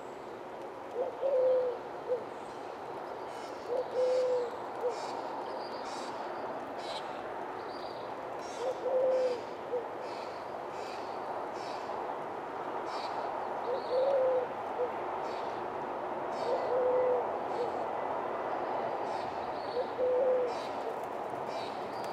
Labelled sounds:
Eurasian Collared Dove (Streptopelia decaocto)